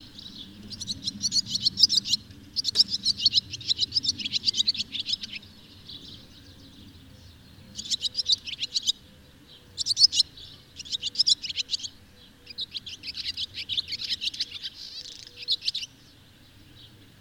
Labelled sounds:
Barn Swallow (Hirundo rustica)
- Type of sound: song
- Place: Graignes-Mesnil-Angot, Manche, Normandie, France
- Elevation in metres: 30
- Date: 2019-04-24 19:00